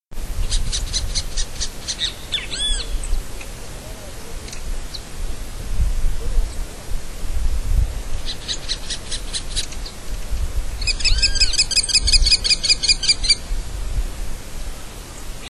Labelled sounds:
American Kestrel (Falco sparverius)
- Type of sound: song
- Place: Alrededores Paso Centurión, Cerro Largo, Brazil
- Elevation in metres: 70